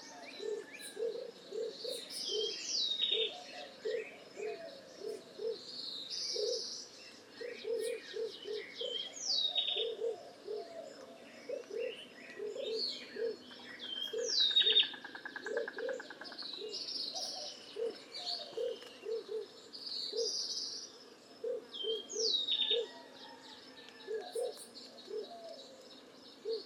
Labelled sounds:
Russet-crowned Motmot (Momotus mexicanus)